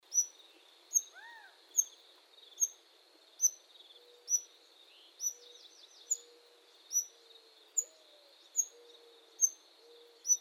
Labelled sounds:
Blue-throated Mountaingem (Lampornis clemenciae)
- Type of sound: song
- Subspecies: bessophilus
- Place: Portal, Arizona, United States
- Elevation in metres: 1400
- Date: 2012-06-08 04:53
- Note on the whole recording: what we call the "seep song"; arguably a series of calls, but it seems like it must have a song-like function